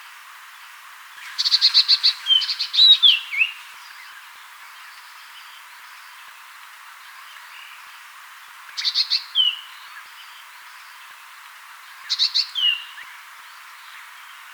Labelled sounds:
Common Iora (Aegithina tiphia)
- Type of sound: call, duet, song
- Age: adult
- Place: Tinsukia (near Digboi), Upper Assam Division, Assam, India
- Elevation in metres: 190
- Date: 2024-02-10 06:30
- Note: three strophes of song, possibly a duet